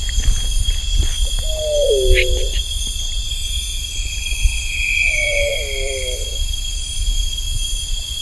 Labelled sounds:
Bonaparte's Nightjar (Caprimulgus concretus)
- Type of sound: song
- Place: Way Kambas NP, Lampung, Sumatra, Indonesia
- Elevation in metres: 30
- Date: 2014-09-13 18:22
- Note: Edited with Noise reduction/amplification Bird approximately 40m away